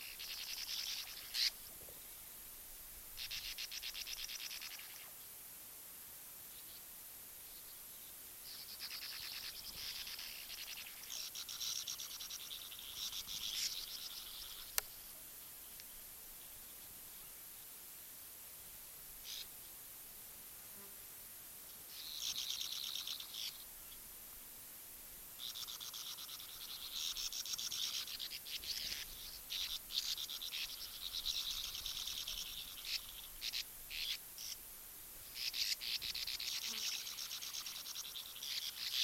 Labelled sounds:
Sand Martin (Riparia riparia)